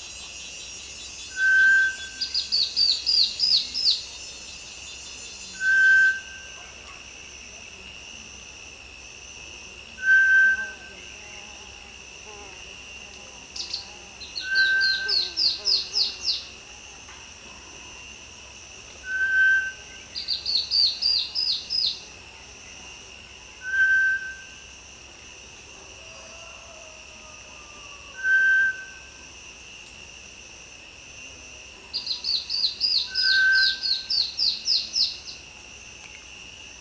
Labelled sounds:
Black-throated Antbird (Myrmophylax atrothorax)
- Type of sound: song